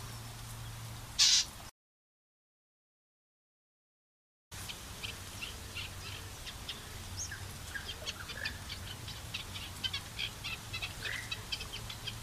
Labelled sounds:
Western Swamphen (Porphyrio porphyrio)
- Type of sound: call